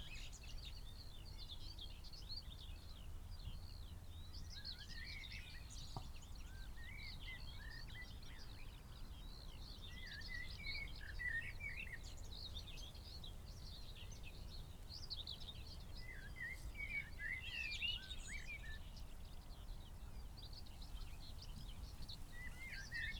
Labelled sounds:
Common Whitethroat (Curruca communis)
- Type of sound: song